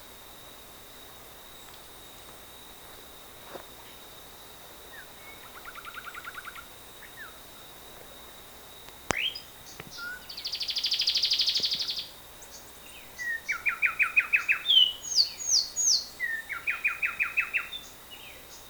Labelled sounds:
Sepia-brown Wren (Cinnycerthia olivascens)